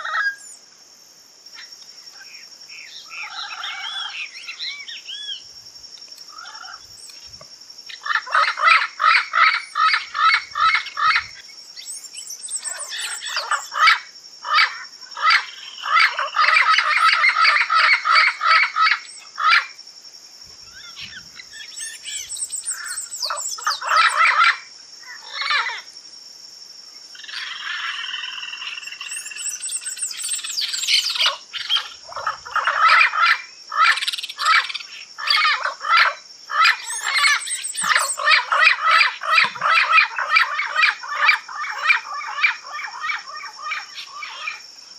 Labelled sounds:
Turquoise-fronted Amazon (Amazona aestiva)
- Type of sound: song